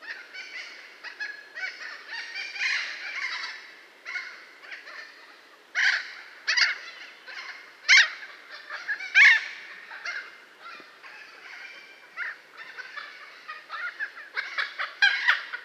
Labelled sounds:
Thick-billed Parrot (Rhynchopsitta pachyrhyncha)
- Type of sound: call